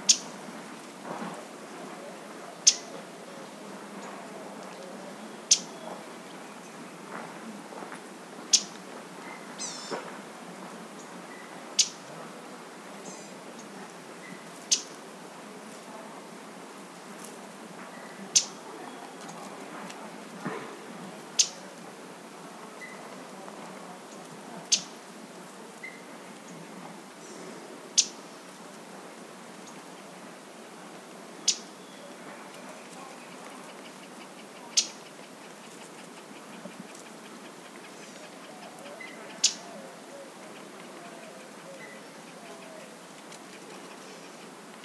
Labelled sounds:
Orange-breasted Bunting (Passerina leclancherii)
- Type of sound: call